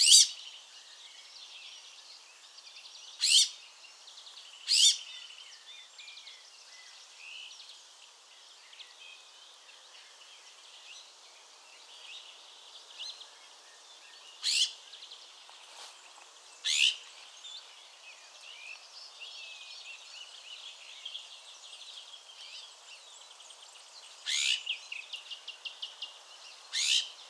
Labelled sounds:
Iberian Magpie (Cyanopica cooki)
- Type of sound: call